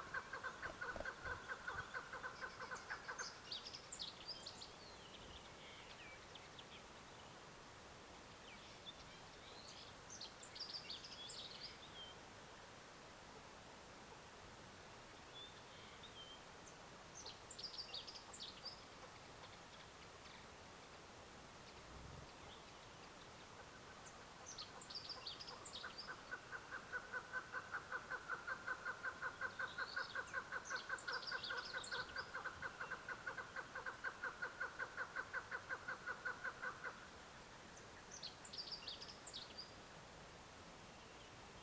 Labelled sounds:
Chukar Partridge (Alectoris chukar)
- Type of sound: song